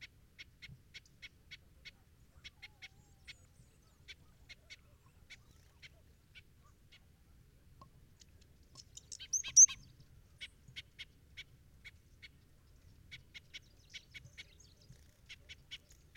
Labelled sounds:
Grass Wren (Cistothorus platensis)
- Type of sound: alarm call, call
- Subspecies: tinnulus
- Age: adult
- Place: Volcán El Pino, Mexico
- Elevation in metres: 2700
- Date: 2021-10-02 08:30